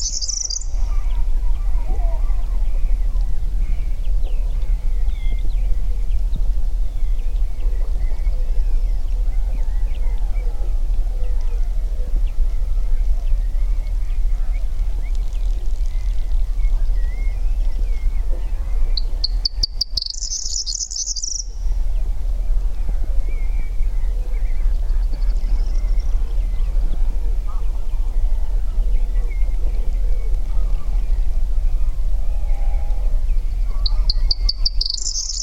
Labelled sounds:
Corn Bunting (Emberiza calandra)
- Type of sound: song